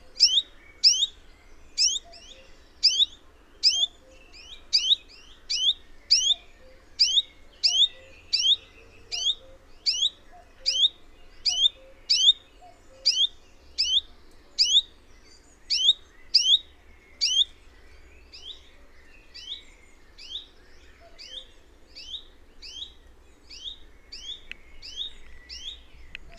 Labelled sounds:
Common Chiffchaff (Phylloscopus collybita)
- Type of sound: call